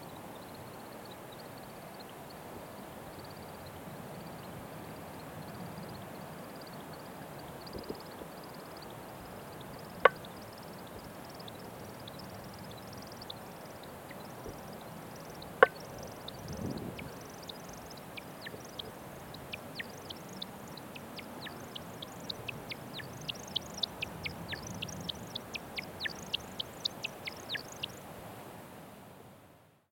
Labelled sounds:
American Woodcock (Scolopax minor)
- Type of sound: peent and display flight